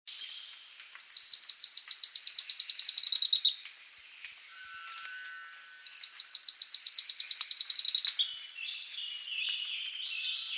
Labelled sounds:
Roraiman Antbird (Myrmelastes saturatus)
- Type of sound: song
- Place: La Escalera, Bolívar, Venezuela
- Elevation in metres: 1400
- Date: 2009-03-27